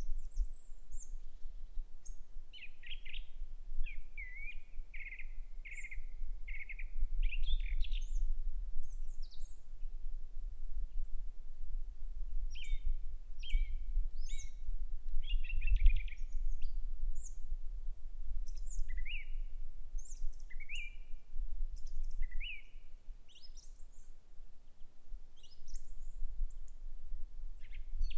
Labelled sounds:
Song Thrush (Turdus philomelos)
- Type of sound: song